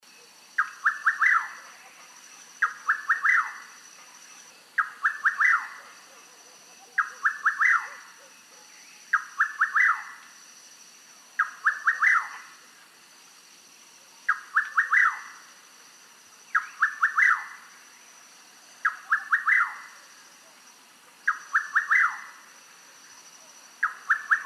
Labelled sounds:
Rufous Nightjar (Antrostomus rufus)
- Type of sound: song
- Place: Guacuri, Itupeva, São Paulo, Brazil
- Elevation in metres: 800
- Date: 2017-10-10 01:20
- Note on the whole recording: DCB 738-8A